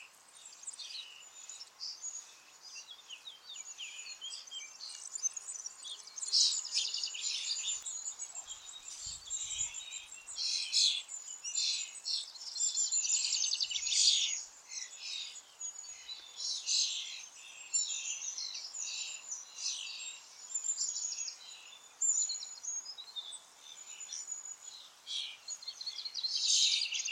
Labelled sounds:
Spotless Starling (Sturnus unicolor)